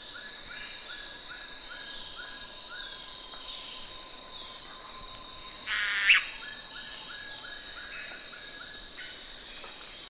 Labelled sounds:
White-crowned Manakin (Pseudopipra pipra)
- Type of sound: song